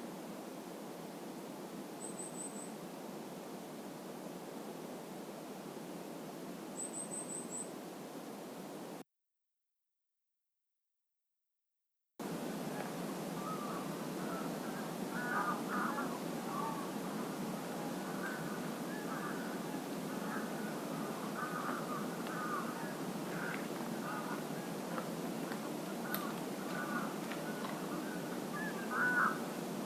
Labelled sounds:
Greylag Goose (Anser anser)
- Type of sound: flight call